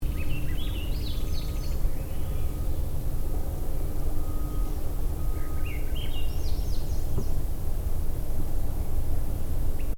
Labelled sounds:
Swainson's Thrush (Catharus ustulatus)
- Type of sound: call
- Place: Wood Buffalo (near Fort McMurray), Division No. 16, Alberta, Canada
- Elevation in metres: 260
- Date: 2016-06-19 05:00